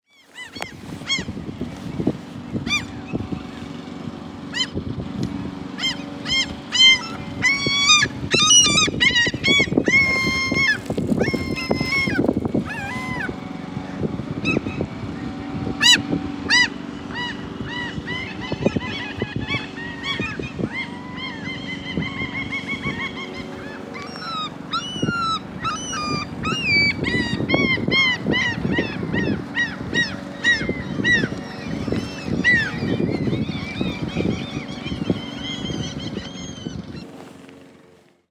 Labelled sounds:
Short-billed Gull (Larus brachyrhynchus)
- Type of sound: call, flight call
- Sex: female, male
- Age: adult
- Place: Westchester Lagoon, Anchorage, Anchorage, Alaska, United States
- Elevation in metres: 0
- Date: 2023-05-31 13:20
- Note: natural vocalization from gulls flying around the lagoon